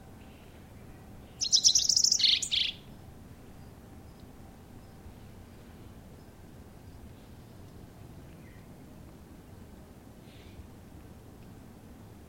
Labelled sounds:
Rufous-crowned Sparrow (Aimophila ruficeps)
- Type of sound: song
- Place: Rubio Canyon, Altadena, San Gabriel Mountains, Los Angeles County, California, United States
- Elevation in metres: 550
- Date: 2017-02-02 08:47
- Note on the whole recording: Recorded in a deep canyon at the bottom in an area of mixed chaparral, dry rocky slopes, and canyon live oak, California bay, and bigleaf maple. Edits: trimmed. Equipment: Sony PCM-M10 and a Sennheiser ME67 Here playback means that I played a few seconds of one my recordings to check it and the bird flew in. The song changed after I did that